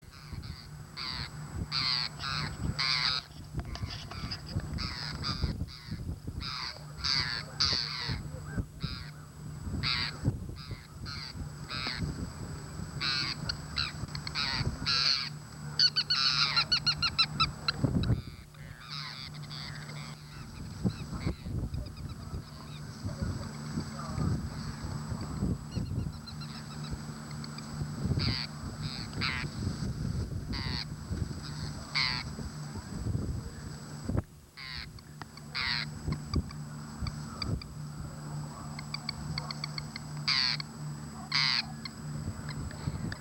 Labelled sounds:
Snowy-crowned Tern (Sterna trudeaui)
- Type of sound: call
- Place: Reserva Biológica do Mato Grande - Arroio Grande, Rio Grande do Sul, Brazil
- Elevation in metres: 0
- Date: 2008-08-23 16:05